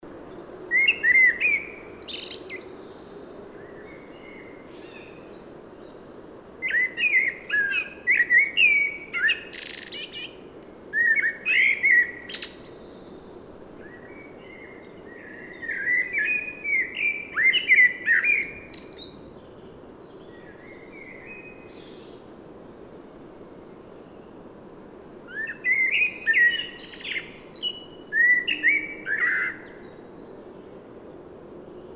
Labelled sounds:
Common Blackbird (Turdus merula)
- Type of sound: song
- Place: Font de ferro (near Piera), Barcelona, Catalonia, Spain
- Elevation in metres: 550
- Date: 2017-06-06 15:40